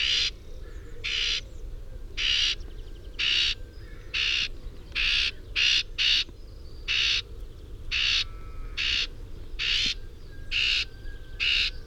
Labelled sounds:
Common Whitethroat (Curruca communis)
- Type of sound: call